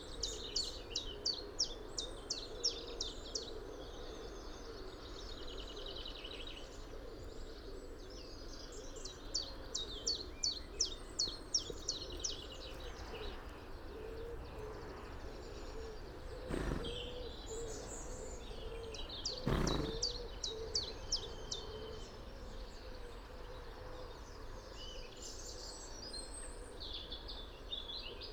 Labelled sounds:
Common Chiffchaff (Phylloscopus collybita)
- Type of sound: song